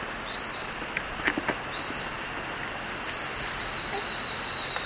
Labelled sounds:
Yellow-bellied Tyrannulet (Ornithion semiflavum)
- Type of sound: call, song
- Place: Río Santiago Nature Resort, Masica, Atlántida, Honduras
- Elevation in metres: 160
- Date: 2017-04-05 11:30